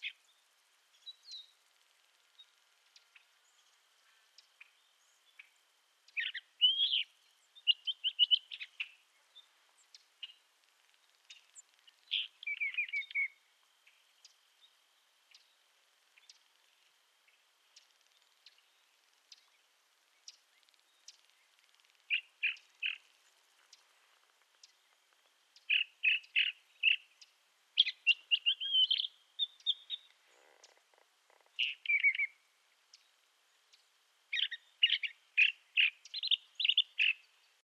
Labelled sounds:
Crissal Thrasher (Toxostoma crissale)
- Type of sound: song